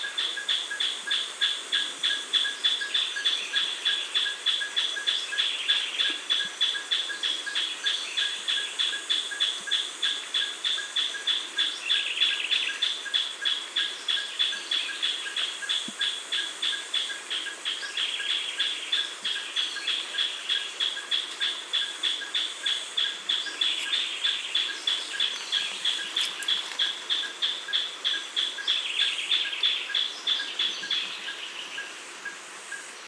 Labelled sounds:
Diamantina Tapaculo (Scytalopus diamantinensis)
- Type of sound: song